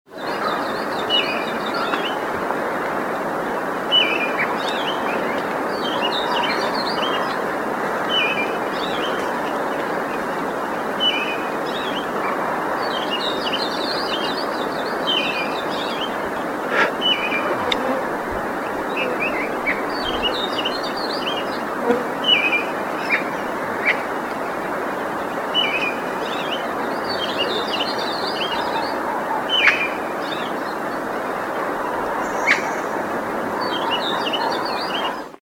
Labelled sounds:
Eyebrowed Thrush (Turdus obscurus)
- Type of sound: song
- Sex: male
- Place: Esso, Bystrinsky District, Kamchatka Krai, Russian Federation
- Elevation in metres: 480
- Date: 2019-06-19 06:30